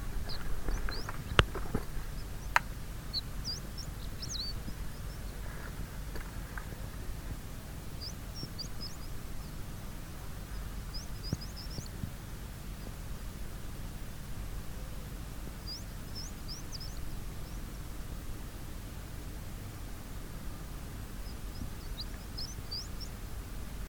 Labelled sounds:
Horned Lark (Eremophila alpestris)
- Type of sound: song